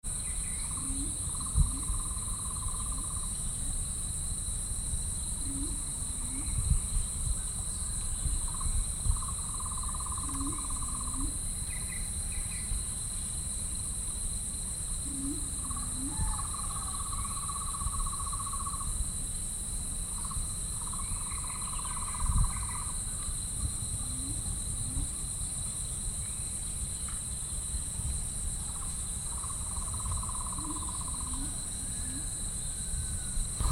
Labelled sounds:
Dark-backed Imperial Pigeon (Ducula lacernulata)
- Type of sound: song
- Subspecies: williami
- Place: Bedugul, Tabanan, Bali, Indonesia
- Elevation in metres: 1400
- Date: 2015-09-27 09:00